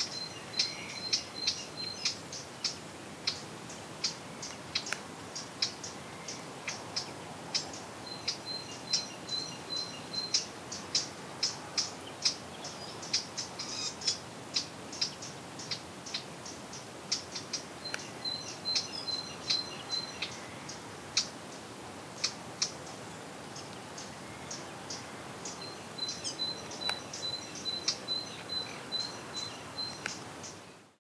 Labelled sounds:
Eurasian Blackcap (Sylvia atricapilla)
- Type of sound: call